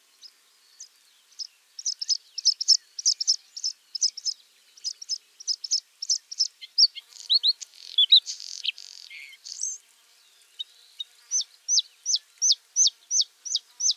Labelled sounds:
Bluethroat (Luscinia svecica)
- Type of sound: song
- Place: Les Fosses, Deux-Sèvres, Nouvelle-Aquitaine, France
- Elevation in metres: 60
- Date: 2019-05-05 09:00